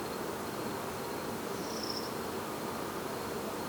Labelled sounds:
European Serin (Serinus serinus)
- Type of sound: nocturnal flight call
- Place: Santa Maria, Mato Santo Espírito(near Tavira), Tavira, Faro, Portugal
- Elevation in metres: 30
- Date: 2020-04-04 04:23